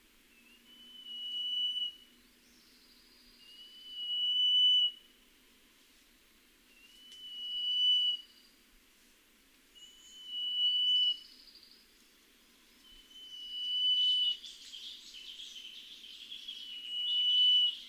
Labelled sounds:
Crossley's Vanga (Mystacornis crossleyi)
- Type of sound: song